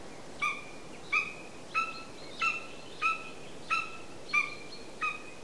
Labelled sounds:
Golden Eagle (Aquila chrysaetos)
- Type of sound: begging call
- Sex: female
- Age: adult
- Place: Umeå, Umeå Municipality, Västerbottens län, Sweden
- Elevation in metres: 10
- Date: 2023-04-22 04:30
- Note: A series of unmodified begging calls from an adult Golden Eagle during incubation. Based on the role of parents during breeding, it's likely the female who is begging for food from the male. Territory code: Ume02AC; coordinates given are not for that site but for the center of Umeå municipality. The recording was made within <100 m from the nest; recorder being deployed in October 2022 with delayed start date until 15 February 2023. Habitat: small hill with coniferous forest of pine (Pinus sylvestris) and spruce (Picea abies), altidude: approx. 290 m asl